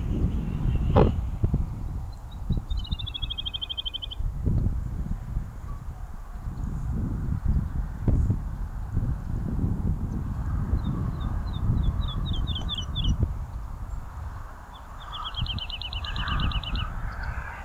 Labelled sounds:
Woodlark (Lullula arborea)